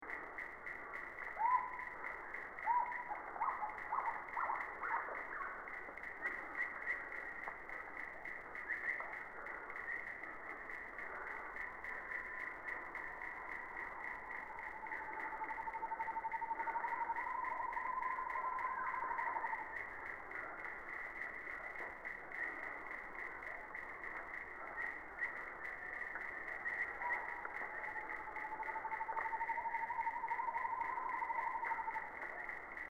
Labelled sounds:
Asian Barred Owlet (Glaucidium cuculoides)
- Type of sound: call
- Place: Cuc Phuong National Park, Nho Quan District, Ninh Binh province, Vietnam
- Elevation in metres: 300
- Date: 2019-06-12 22:30
- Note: Recorded using Song Meter 4 bioacoustic recorder